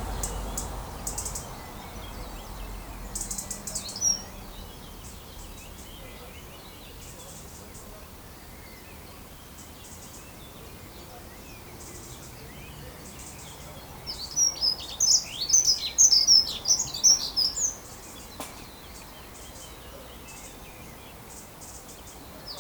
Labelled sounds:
Dunnock (Prunella modularis)
- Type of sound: song